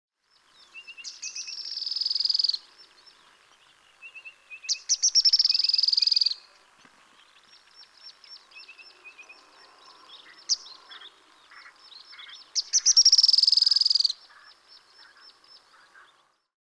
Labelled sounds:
Namaqua Warbler (Phragmacia substriata)
- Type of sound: song
- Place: Karoopoort, R355, Western Cape, South Africa
- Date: 2017-09-18 07:00